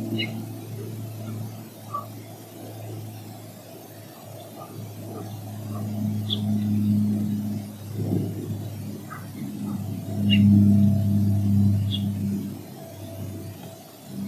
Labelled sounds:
Eurasian Tree Sparrow (Passer montanus)